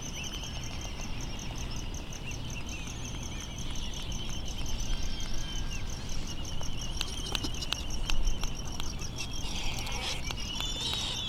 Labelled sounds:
Laysan Albatross (Phoebastria immutabilis)